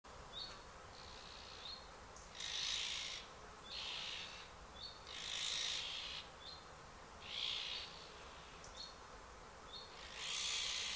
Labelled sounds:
Iberian Magpie (Cyanopica cooki)
- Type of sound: call
- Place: Parque Periurbano Los Villares, Córdoba, Andalucía, Spain
- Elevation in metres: 500
- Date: 2017-06-10
- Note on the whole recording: Grabado en bosque mediterráneo mixto de quercíneas y pinos con algunas zonas bastante umbrías